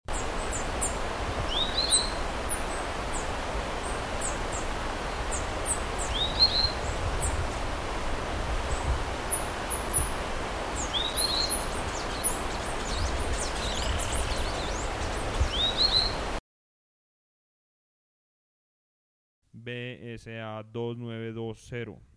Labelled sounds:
Blue Dacnis (Dacnis cayana)
- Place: PNN Chiribiquete, cuñaré, Colombia
- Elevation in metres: 350
- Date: 2000-01-11